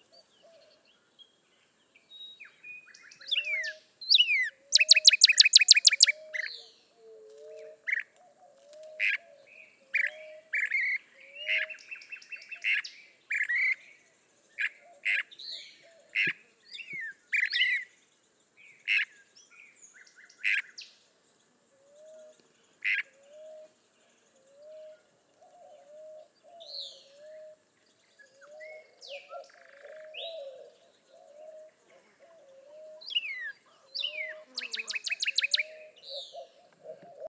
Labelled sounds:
Northern Cardinal (Cardinalis cardinalis)
- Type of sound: song